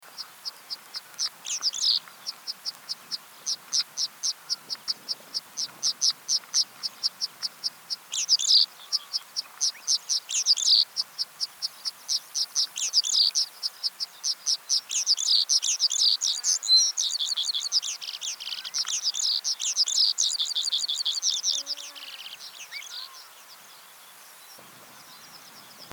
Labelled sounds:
Blyth's Pipit (Anthus godlewskii)
- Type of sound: song
- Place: Alyas Park Lake, Ulziit, Övörkhangai, Mongolia
- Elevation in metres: 1700
- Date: 2017-06-01 10:47
- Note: Over marshland, which seems unusual for this species